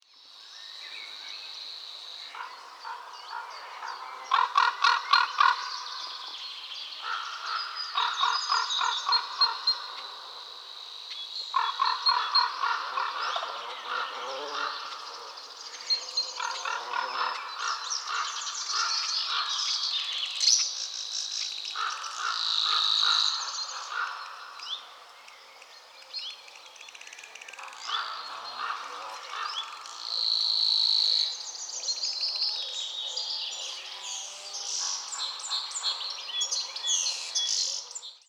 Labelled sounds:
Northern Raven (Corvus corax)
- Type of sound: call
- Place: Gmina Mogielnica, Grójec County, Masovian Voivodeship, Poland
- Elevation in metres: 120
- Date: 2020-04-30 19:30